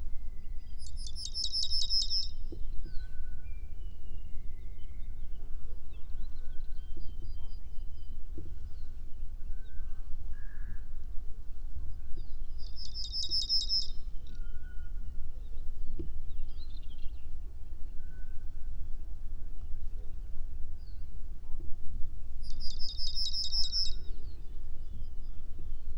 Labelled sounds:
Pine Bunting (Emberiza leucocephalos)
- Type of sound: song
- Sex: male
- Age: adult
- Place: Bogdain Khid, Bayanzu'rx, Ulaanbaatar, Mongolia
- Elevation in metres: 1700
- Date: 2023-05-22 06:10